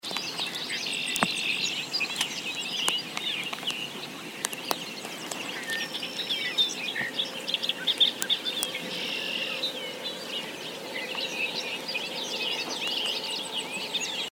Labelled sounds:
Red-winged Blackbird (Agelaius phoeniceus)
- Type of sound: call, song
- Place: Caroline (near Brooktondale), Tompkins County, New York, United States
- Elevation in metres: 380
- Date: 2018-06-24 06:00